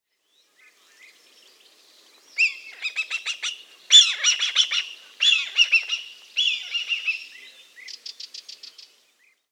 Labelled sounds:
Black Kite (Milvus migrans)
- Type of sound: call
- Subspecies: migrans
- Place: El Condado (near Hinojos), Huelva, Andalucía, Spain
- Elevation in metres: 10
- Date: 2019-04-12 12:30
- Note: Calling around suspected nesting site with prey in claws